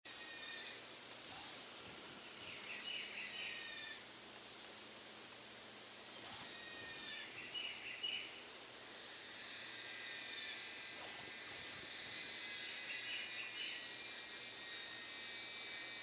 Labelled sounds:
Half-collared Sparrow (Arremon semitorquatus)
- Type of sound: song
- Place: Cimento Rio Branco, Rio Branco do Sul, Paraná, Brazil
- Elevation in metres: 1020
- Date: 1995-02-17 11:00